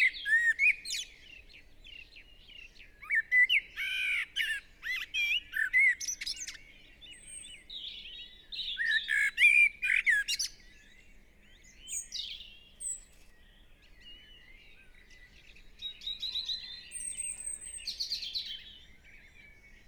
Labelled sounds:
Common Blackbird (Turdus merula)
- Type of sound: song